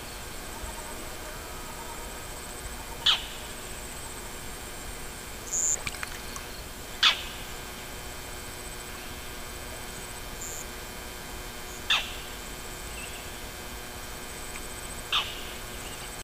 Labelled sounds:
Indochinese Roller (Coracias affinis)
- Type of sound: call